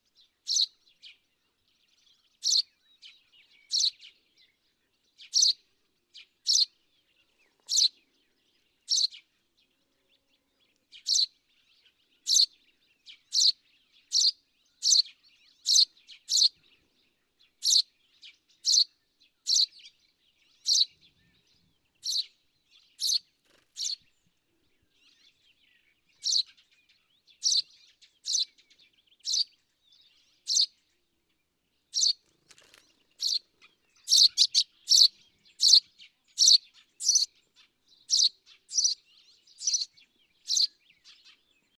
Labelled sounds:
Eurasian Tree Sparrow (Passer montanus)
- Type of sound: call